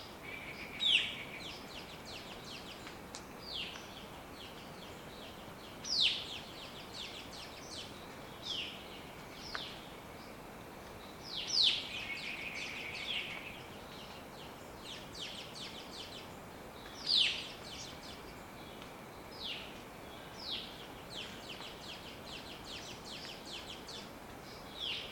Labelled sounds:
White-capped Tanager (Sericossypha albocristata)